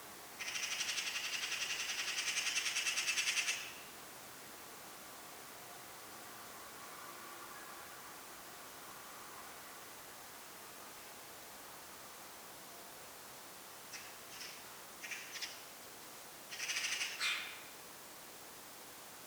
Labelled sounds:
Eurasian Magpie (Pica pica)
- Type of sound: call
- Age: adult
- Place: Aichtal, Stuttgart, Baden-Württemberg, Germany
- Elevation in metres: 380
- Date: 2024-02-12 17:46